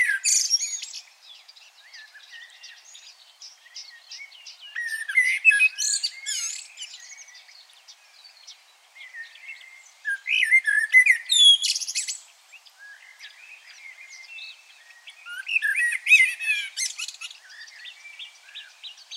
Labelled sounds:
Common Blackbird (Turdus merula)
- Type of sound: song